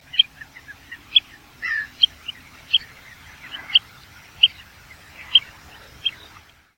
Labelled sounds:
Kentish Plover (Charadrius alexandrinus)
- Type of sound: alarm call
- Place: Doha Spit, Kuwait
- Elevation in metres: 0
- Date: 2008-04-12 07:00